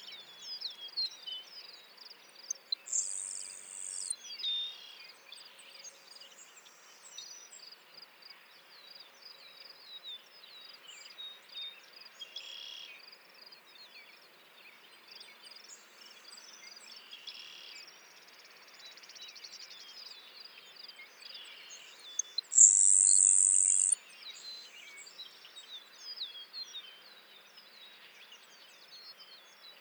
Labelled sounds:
Grasshopper Sparrow (Ammodramus savannarum)
- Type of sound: song